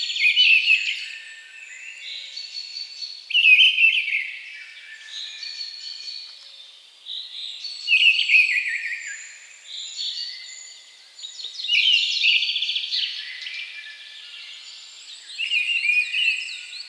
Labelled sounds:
Mistle Thrush (Turdus viscivorus)
- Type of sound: song